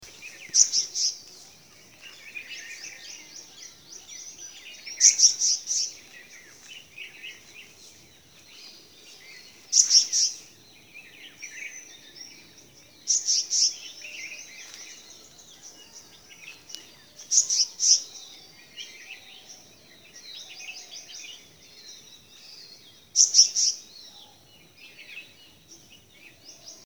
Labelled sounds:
Black-naped Monarch (Hypothymis azurea)
- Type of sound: call
- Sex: male
- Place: Haritima, Rajpur, Surguja, Chhattisgarh, India
- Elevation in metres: 600
- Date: 2015-02-17 07:00